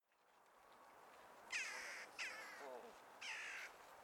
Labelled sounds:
Western Jackdaw (Coloeus monedula)
- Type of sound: flight call
- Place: Vuosaari, Helsinki, Uusimaa, Finland
- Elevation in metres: 40
- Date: 2019-09-26 10:00